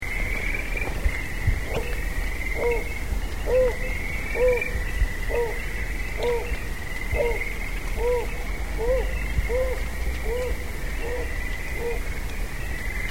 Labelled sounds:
Rufous-banded Owl (Strix albitarsis)
- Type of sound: call
- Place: Corani low, Cochabamba, Bolivia
- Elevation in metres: 2500
- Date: 1992-08-28
- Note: Before dawn